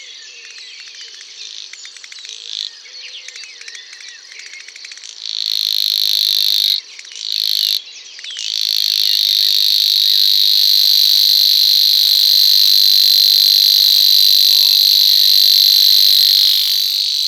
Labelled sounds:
Savi's Warbler (Locustella luscinioides)
- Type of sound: call, song
- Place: Gif-sur-Yvette, Essonne, Île-de-France, France
- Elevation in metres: 70
- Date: 2020-05-30 04:00